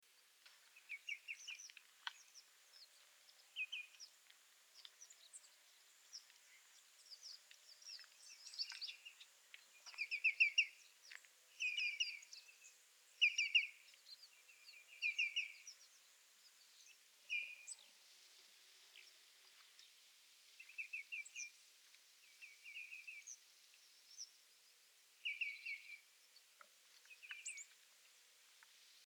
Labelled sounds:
Common Greenshank (Tringa nebularia)
- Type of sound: call
- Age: adult
- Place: Cape Nanhui, China
- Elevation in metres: 0
- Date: 2023-10-21 9:42